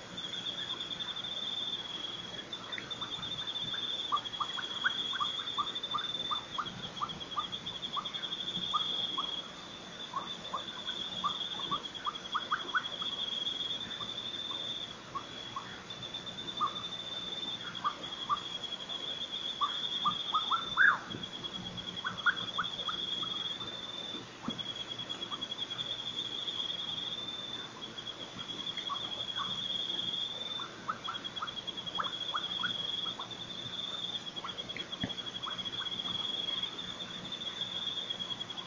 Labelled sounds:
Pauraque (Nyctidromus albicollis)
- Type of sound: calls? song?